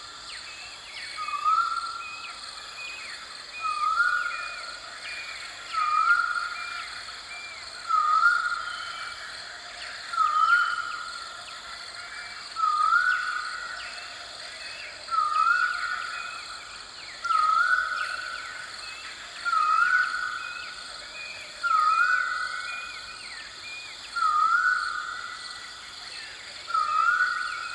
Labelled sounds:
Pacific Koel (Eudynamys orientalis)
- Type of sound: song